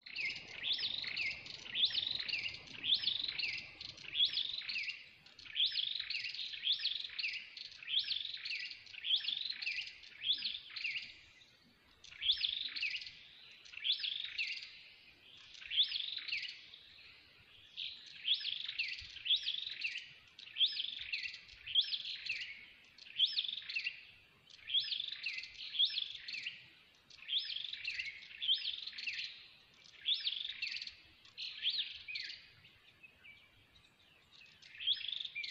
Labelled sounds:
Hunter's Cisticola (Cisticola hunteri)
- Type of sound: duet, song
- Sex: female, male
- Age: adult
- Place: Napuru waterfalls Arusha, Tanzania
- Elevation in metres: 1800
- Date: 2022-01-08 12:25
- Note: birds in an isolated shrubbery at the edge of the pine woods